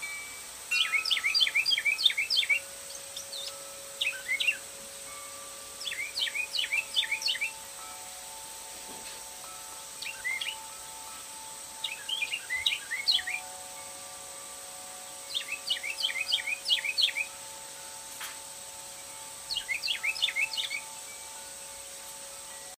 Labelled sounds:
Carolina Wren (Thryothorus ludovicianus)
- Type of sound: song